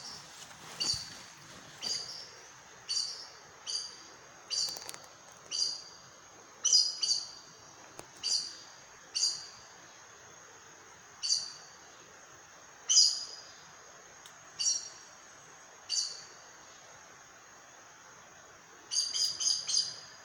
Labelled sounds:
Collared Aracari (Pteroglossus torquatus)
- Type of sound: song